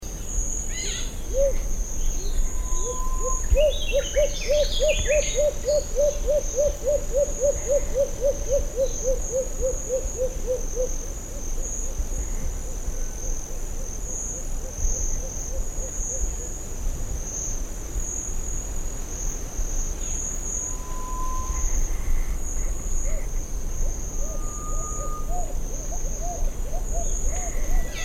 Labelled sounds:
Palau Fruit Dove (Ptilinopus pelewensis)
- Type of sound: song
- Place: Ngarmeduu Bay Conservation Area, Koror, Palau
- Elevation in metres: 10